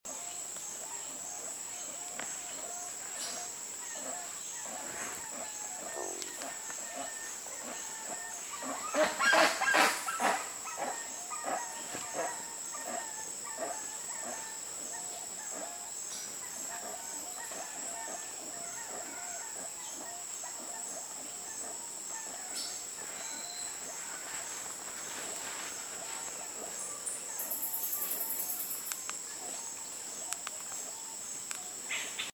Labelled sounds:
Spix's Guan (Penelope jacquacu)
- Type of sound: call
- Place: Caño Lagunilla - Morelia, Caquetá, Colombia
- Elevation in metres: 240
- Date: 2021-01-16 08:00